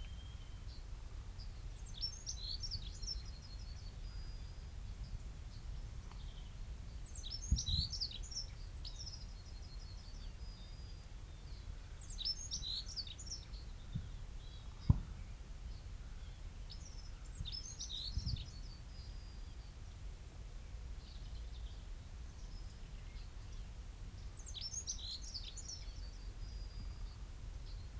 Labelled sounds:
Dunnock (Prunella modularis)
- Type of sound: song